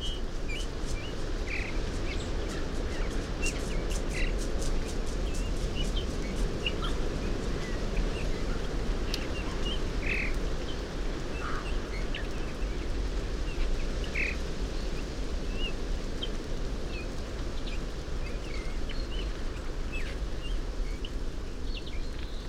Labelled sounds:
Eurasian Bullfinch (Pyrrhula pyrrhula)
- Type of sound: subsong